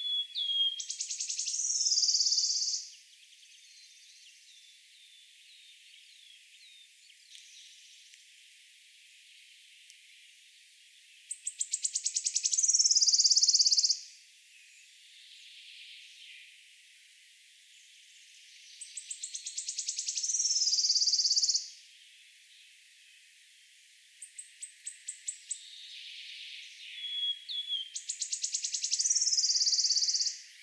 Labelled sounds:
Wood Warbler (Phylloscopus sibilatrix)
- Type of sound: song